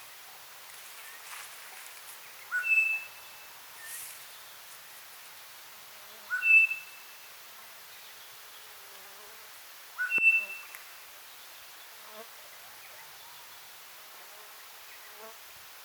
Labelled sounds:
Lafresnaye's Vanga (Xenopirostris xenopirostris)
- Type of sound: call